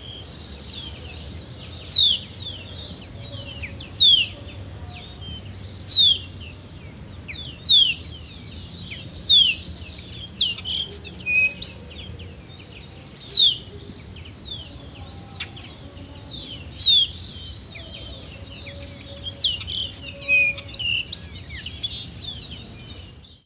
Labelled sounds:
Greyish Baywing (Agelaioides badius)